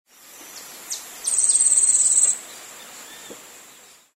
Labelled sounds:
Yellow-faced Grassquit (Tiaris olivaceus)
- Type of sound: song
- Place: Pereira, Risaralda, Colombia
- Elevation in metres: 1700
- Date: 2019-02-15 13:00